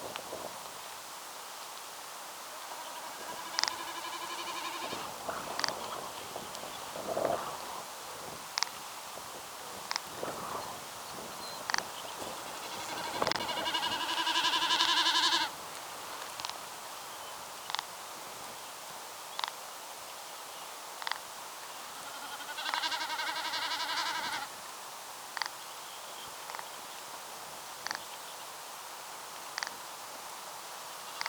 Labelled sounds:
Rock Ptarmigan (Lagopus muta)
- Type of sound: call